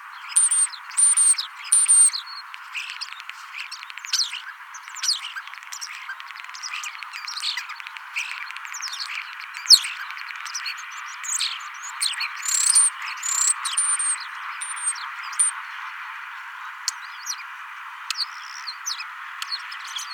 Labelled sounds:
Common Starling (Sturnus vulgaris)
- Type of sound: song